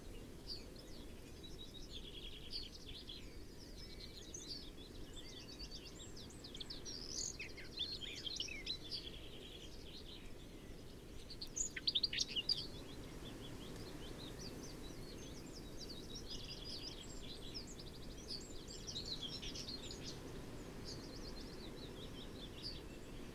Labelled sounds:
Common Whitethroat (Curruca communis)